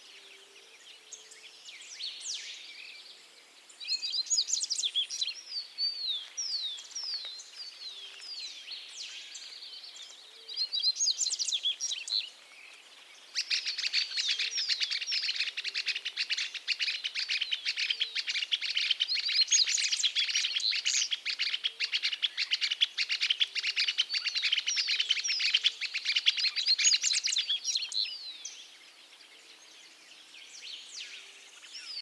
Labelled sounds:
Greater Wagtail-Tyrant (Stigmatura budytoides)
- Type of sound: song